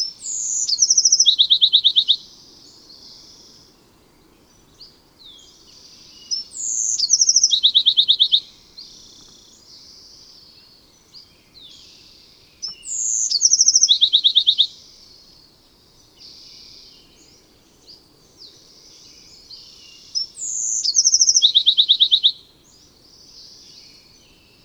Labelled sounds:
Bewick's Wren (Thryomanes bewickii)
- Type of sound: song